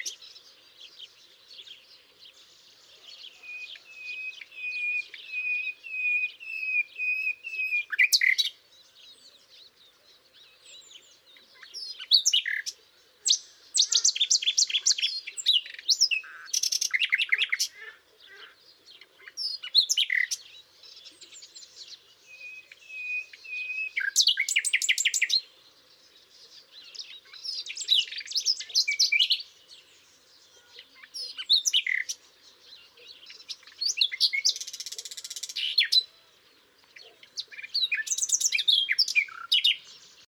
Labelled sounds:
Common Nightingale (Luscinia megarhynchos)
- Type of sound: song